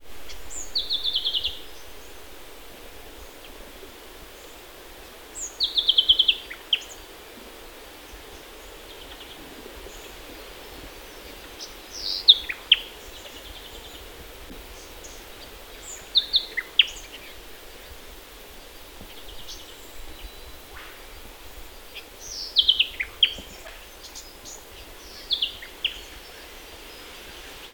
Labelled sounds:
Brown Thornbill (Acanthiza pusilla)
- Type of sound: call
- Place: Barren Grounds Nature Reserve, New South Wales, Australia
- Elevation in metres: 600
- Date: 2016-12-04 07:00
- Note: Contact calls between birds